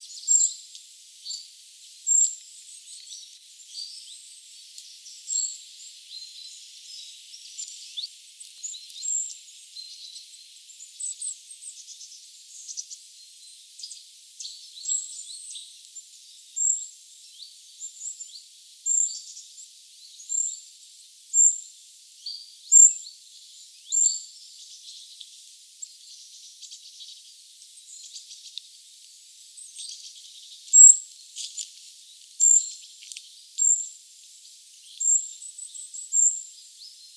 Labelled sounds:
Eurasian Treecreeper (Certhia familiaris)
- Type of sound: call
- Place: Augsburg, Lech km 47, 0--km 50, 4, Germany
- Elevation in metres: 500
- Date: 2014-09-30 08:30
- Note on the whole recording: at riverside of 'Lech'